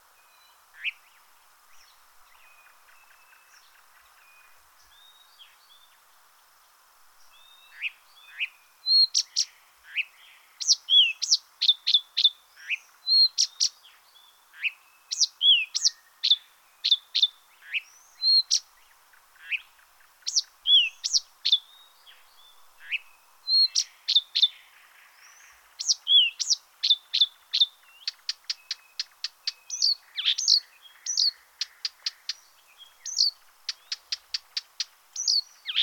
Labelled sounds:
Blyth's Reed Warbler (Acrocephalus dumetorum)